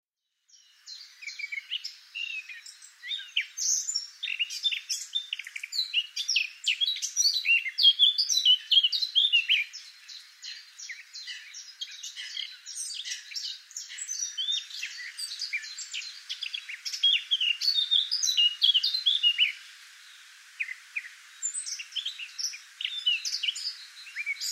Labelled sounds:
Eurasian Blackcap (Sylvia atricapilla)
- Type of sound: song
- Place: Clingendael Sterrebos e.o, Wassenaar, ZH, Netherlands
- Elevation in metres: 0
- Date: 2013-05-22 05:35
- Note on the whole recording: Same bird as XC136057. Recording distance c 5 m. Gusty winds. [Ezelwei 52.098, 4.333]